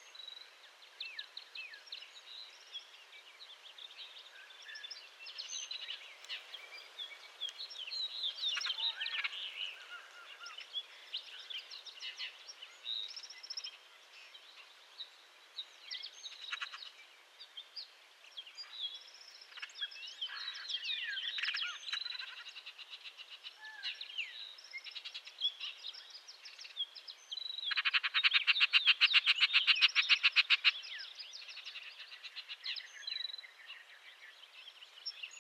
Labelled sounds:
Bullock's Oriole (Icterus bullockii)